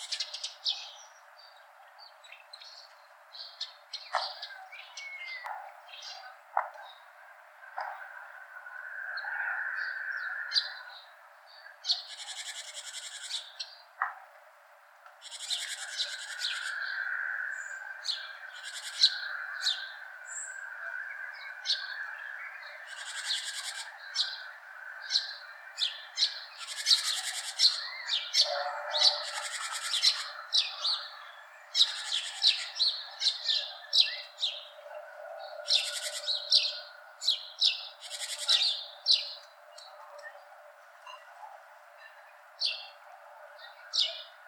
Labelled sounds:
Eurasian Tree Sparrow (Passer montanus)
- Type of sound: song